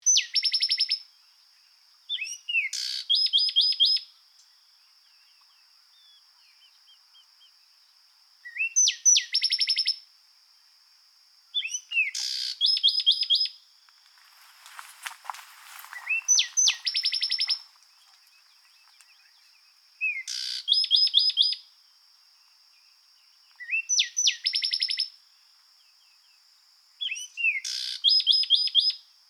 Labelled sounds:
Zapata Wren (Ferminia cerverai)
- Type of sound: song
- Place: La Turba, Cienaga de Zapata, Matanzas, Cuba
- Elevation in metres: 10
- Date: 2014-12-28 07:40
- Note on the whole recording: Bird first heard singing on other side of channel, briefly came across channel to bund we were standing on, then went back over channel again, singing intermittently throughout; this recording is from when bird returned to other side of channel and was still in view. In reedbed and undergrowth to eye-height in bushes. Filtered to remove very low/high frequency noise, primarily wind